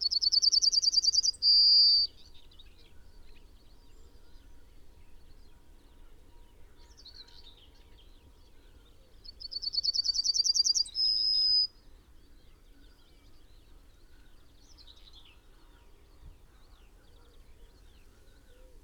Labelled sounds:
Yellowhammer (Emberiza citrinella)
- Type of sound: song